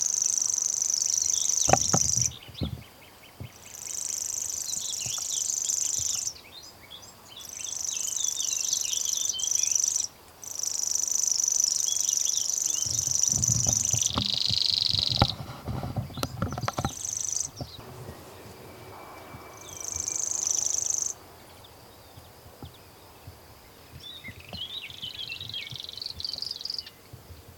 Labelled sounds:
Common Grasshopper Warbler (Locustella naevia)
- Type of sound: song
- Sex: male
- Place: Porte-des-Bonnevaux, Isère, Auvergne-Rhône-Alpes, France
- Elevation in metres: 400
- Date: 2021-04-25 09:00